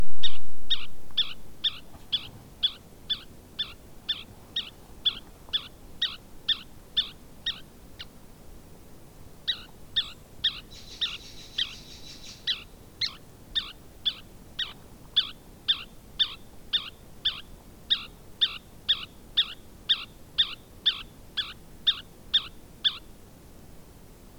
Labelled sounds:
Puna Tapaculo (Scytalopus simonsi)
- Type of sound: song
- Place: Walk to Keara, La Paz, BO, Bolivia
- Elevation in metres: 3430
- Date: 2006-10-03 12:45